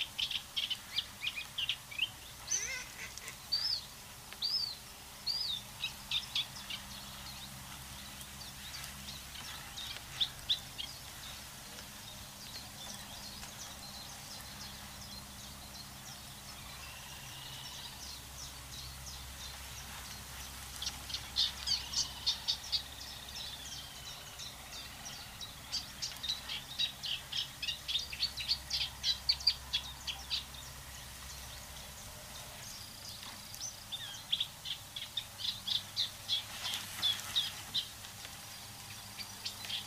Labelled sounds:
African Reed Warbler (Acrocephalus baeticatus)
- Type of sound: song